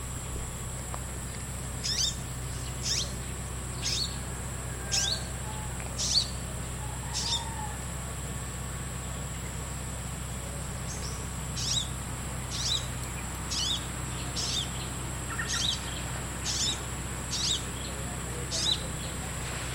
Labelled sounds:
Brown-throated Sunbird (Anthreptes malacensis)
- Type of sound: call
- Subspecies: bornensis
- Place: Sepilok Forest Edge Resort, Sepilok, Sabah, Borneo, Malaysia
- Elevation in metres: 20
- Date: 2013-08-18 13:00